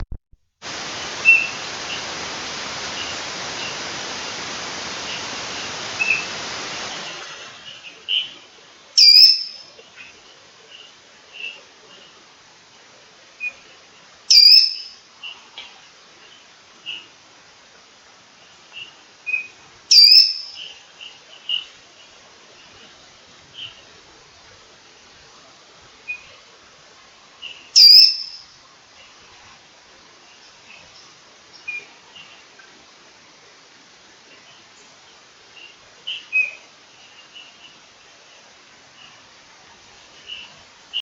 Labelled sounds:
Brown-banded Antpitta (Grallaria milleri)
- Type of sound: call, song
- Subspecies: milleri
- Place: Murillo, Tolima, Colombia
- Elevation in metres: 2700
- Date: 2018-09-13 16:30
- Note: a couple calling from the inside of a wet undergrowth with a lot of moss and low branches. particularly close to a pasture edge. one of them is callin and the other starting to sing